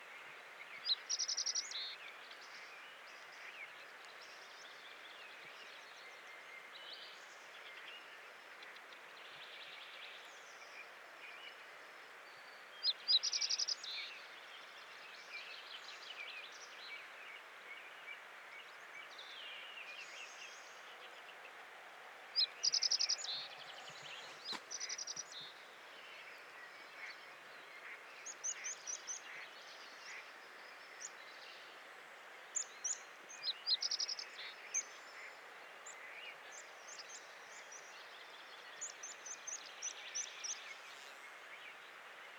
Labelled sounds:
Common Reed Bunting (Emberiza schoeniclus)
- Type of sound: song
- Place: Bellefontaine, Jura, Bourgogne-Franche-Comté, France
- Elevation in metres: 1200
- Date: 2021-03-30 10:00